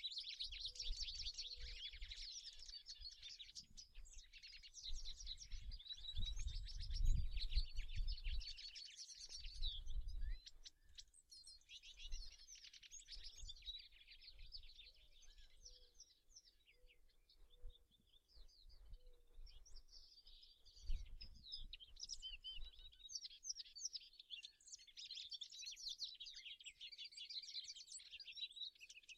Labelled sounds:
Lawrence's Goldfinch (Spinus lawrencei)
- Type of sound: song